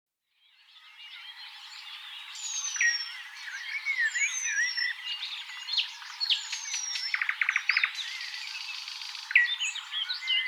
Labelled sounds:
Eurasian Penduline Tit (Remiz pendulinus)
- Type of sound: call
- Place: Gützkow, Germany
- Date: 2005-06-12